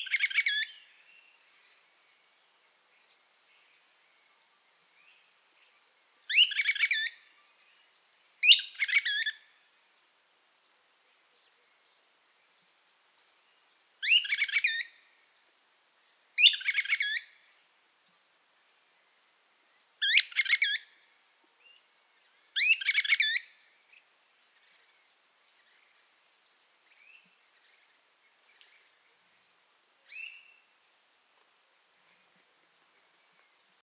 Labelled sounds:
Nutting's Flycatcher (Myiarchus nuttingi)
- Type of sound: call